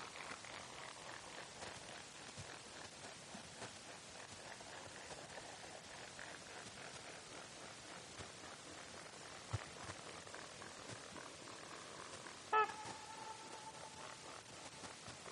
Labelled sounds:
Trumpeter Swan (Cygnus buccinator)
- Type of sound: flight call